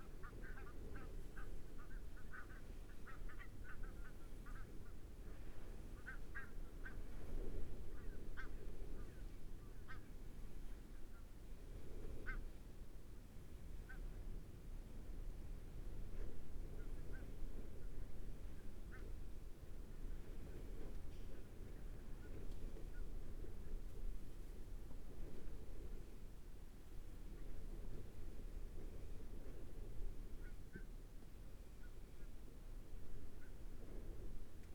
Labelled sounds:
Barnacle Goose (Branta leucopsis)